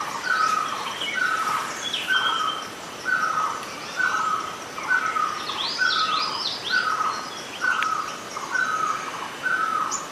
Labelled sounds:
Great Barbet (Psilopogon virens)
- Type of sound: song
- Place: Bardia National Park, Churia Hill, Nepal
- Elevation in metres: 900
- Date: 2015-05-17 17:00